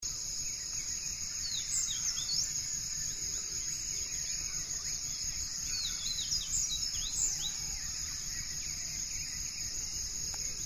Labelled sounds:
Black-crowned White-eye (Zosterops atrifrons)
- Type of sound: dawn song
- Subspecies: atrifrons
- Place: north-east of Kawalu, Peleng (site 2), Indonesia
- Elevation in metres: 50
- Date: 2011-06-26 05:30
- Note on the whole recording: song is slightly different to birds on Togian